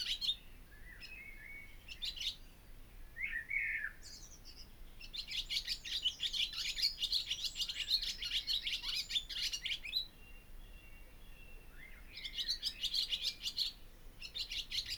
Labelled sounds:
Barn Swallow (Hirundo rustica)
- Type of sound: song